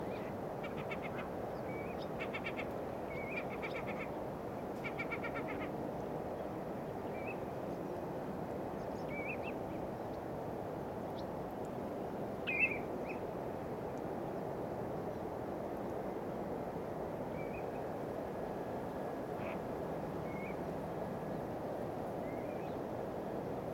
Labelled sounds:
Common Ringed Plover (Charadrius hiaticula)
- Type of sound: flight call
- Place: Albufera de València(near Catarroja), Valencia, Comunidad Valenciana, Spain
- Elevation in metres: 0
- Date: 2020-09-09 06:30